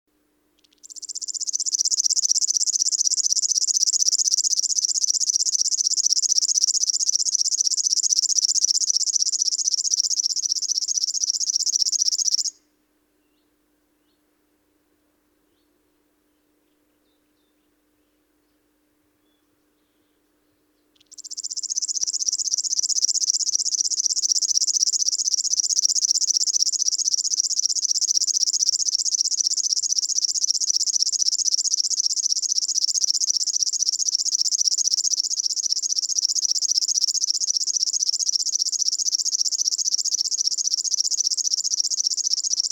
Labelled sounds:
River Warbler (Locustella fluviatilis)
- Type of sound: song
- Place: Fägre, Töreboda, Västra Götaland County, Sweden
- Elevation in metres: 80
- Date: 2012-06-06 22:51